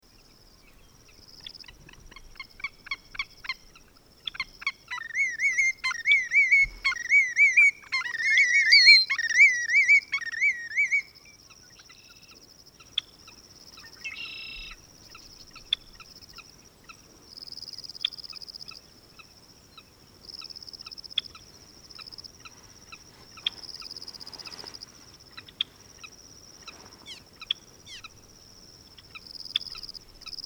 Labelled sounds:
Willet (Tringa semipalmata)
- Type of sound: call, song
- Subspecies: inornata
- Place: Harriet Rd, Plumas County, California, United States
- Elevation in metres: 1500
- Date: 2013-06-01 08:00